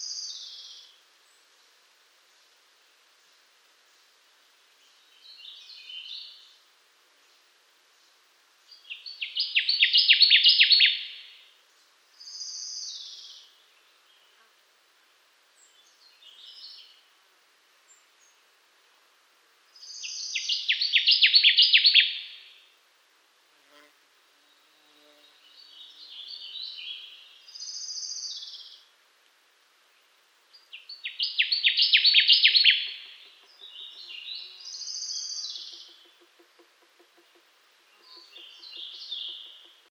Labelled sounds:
Connecticut Warbler (Oporornis agilis)
- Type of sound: song